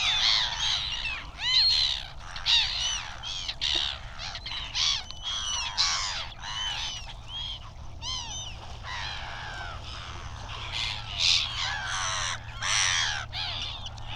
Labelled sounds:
Black-headed Gull (Chroicocephalus ridibundus)
- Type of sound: Different vocalizations